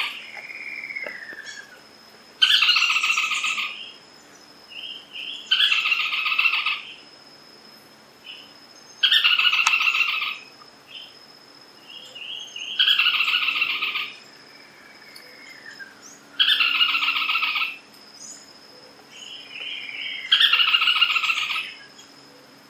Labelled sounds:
White-eyed Foliage-gleaner (Automolus leucophthalmus)
- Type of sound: song